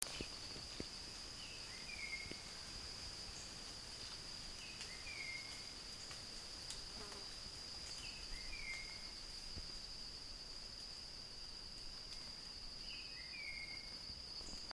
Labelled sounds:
Slate-colored Grosbeak (Saltator grossus)
- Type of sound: song
- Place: Santa Cecilia, Serrania de San Lucas, Colombia
- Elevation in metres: 1550
- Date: 2010-01-08 09:00
- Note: Singing from sub-canopy. Bird not seen on this occasion but mist-netted at locality